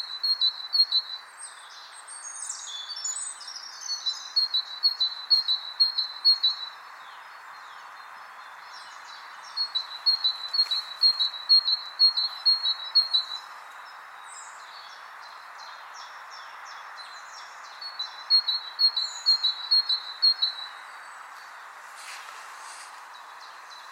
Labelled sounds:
Great Tit (Parus major)
- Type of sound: song